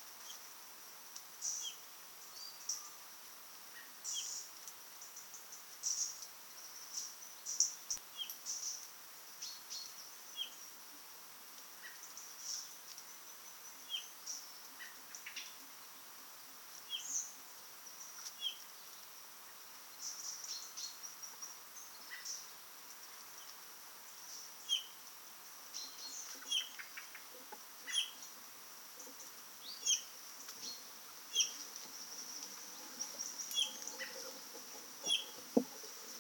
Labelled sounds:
Eurasian Bullfinch (Pyrrhula pyrrhula)